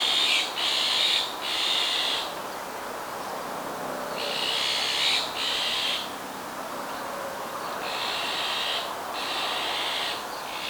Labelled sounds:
Iberian Magpie (Cyanopica cooki)
- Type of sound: alarm call, call, flight call
- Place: Vila Nova de Cacela (near Tavira), Vila Real de Santo António, Faro, Portugal
- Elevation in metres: 0
- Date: 2019-02-04 17:10
- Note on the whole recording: Zoom H1n - Boya BY-MM1 microphone